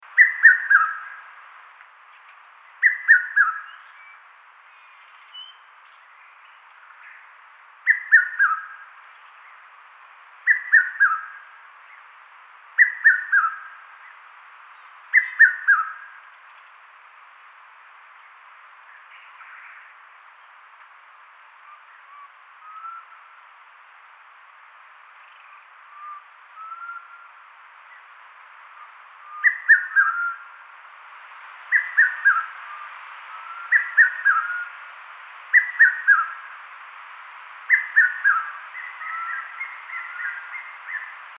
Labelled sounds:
Red-chested Cuckoo (Cuculus solitarius)
- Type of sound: song
- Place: Bonamanzi Game Park, KwaZulu-Natal, South Africa
- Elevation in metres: 70
- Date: 2019-11-07 18:04